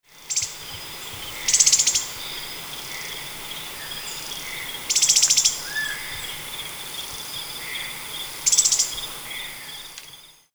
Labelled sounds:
White-bibbed Antbird (Myrmoderus loricatus)
- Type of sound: chamado
- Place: Pindobas IV, Conceicao do Castelo-ES, Espírito Santo, Brazil
- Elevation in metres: 1060
- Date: 2017-10-18 16:05
- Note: habitat:Mata Atlântica; recorder:Sony PCM-M10; microphone:Sennheiser ME-066; volume setting:7.; weather:Ensolarado